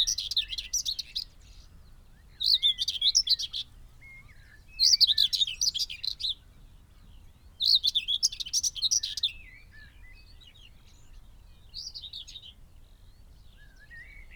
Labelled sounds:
Common Whitethroat (Curruca communis)
- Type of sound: song